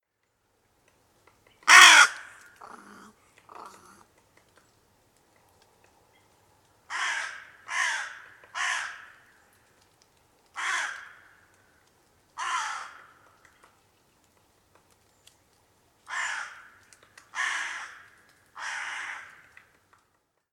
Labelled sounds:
Hooded Crow (Corvus cornix)
- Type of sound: call
- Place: Holmögadd, Västerbottens län, Sweden
- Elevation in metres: 0
- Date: 2020-10-01 12:00